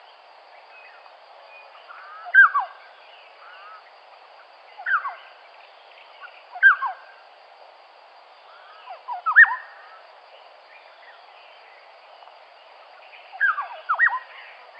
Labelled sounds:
Black-headed Oriole (Oriolus larvatus)
- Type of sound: song
- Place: Kigwambimbi, Iringa District, Tanzania
- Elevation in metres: 1600
- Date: 2023-11-11 06:38